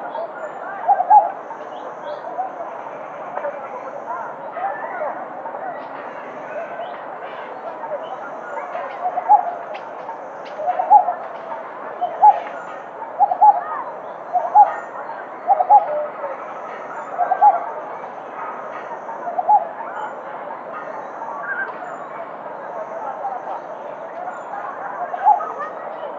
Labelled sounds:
Vinaceous Dove (Streptopelia vinacea)
- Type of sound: song